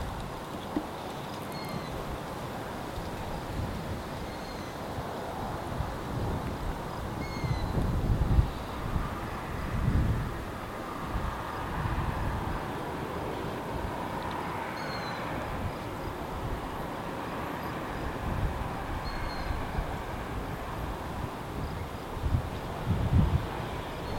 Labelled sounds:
Long-eared Owl (Asio otus)
- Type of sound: begging call
- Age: juvenile
- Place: Alcochete, Alcochete Municipality, Setúbal, Portugal
- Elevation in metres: 50
- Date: 2013-08-03 21:00
- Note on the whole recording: 2 juveniles calling, adults nearby. Urban area with some cork forest and agriculture fields